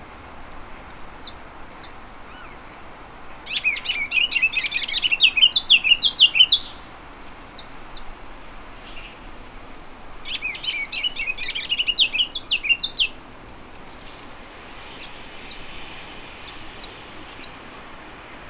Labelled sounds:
Ruby-crowned Kinglet (Corthylio calendula)
- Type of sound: song